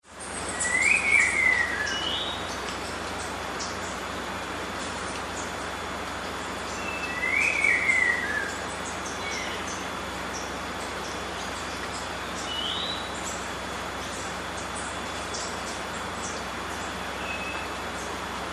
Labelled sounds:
Slate-colored Grosbeak (Saltator grossus)
- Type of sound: song
- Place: El Chaco, Napo, Ecuador
- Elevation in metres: 1600
- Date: 2019-09-01 17:00